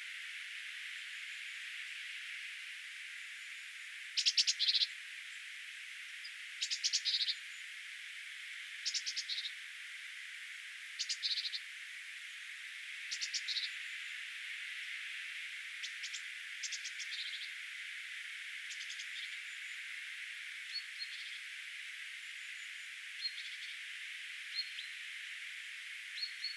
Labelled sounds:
Great Tit (Parus major)
- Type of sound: call